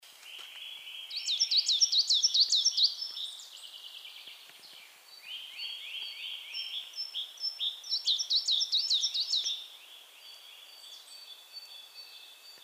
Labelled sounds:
Coal Tit (Periparus ater)
- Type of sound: song
- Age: adult
- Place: Berlin, Spandau Forest, Germany
- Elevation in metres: 30
- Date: 2021-03-30 09:37
- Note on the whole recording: Nuthatch whistling song very loud at the end of recording